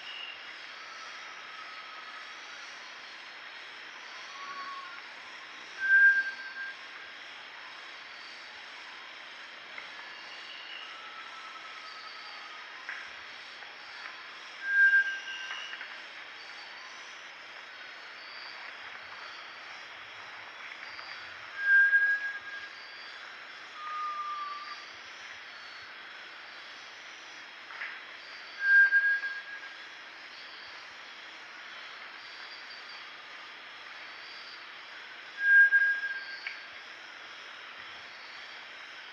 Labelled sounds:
Cinereous Tinamou (Crypturellus cinereus)
- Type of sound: song